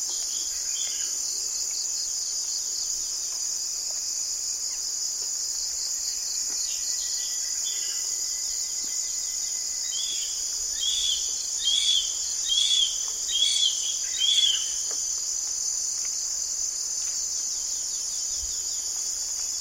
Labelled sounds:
Variable Goshawk (Accipiter hiogaster)